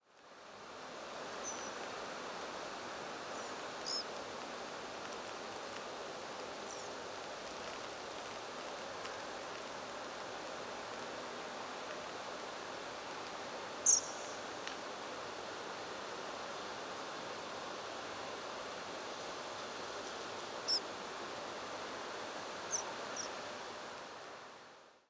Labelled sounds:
European Pied Flycatcher (Ficedula hypoleuca)
- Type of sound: nocturnal flight call
- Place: Tarnos, Landes, Nouvelle-Aquitaine, France
- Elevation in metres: 40
- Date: 2021-08-21 02:48